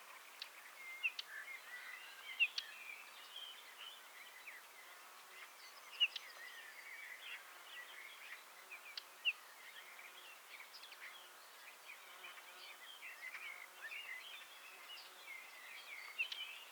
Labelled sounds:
Whinchat (Saxicola rubetra)
- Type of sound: alarm call
- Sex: male
- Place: Kudowa-Zdrój, kłodzki, Województwo dolnośląskie, Poland
- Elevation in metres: 360
- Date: 2020-06-26 18:45
- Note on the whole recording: fields, solitary trees & bushes, poles with wires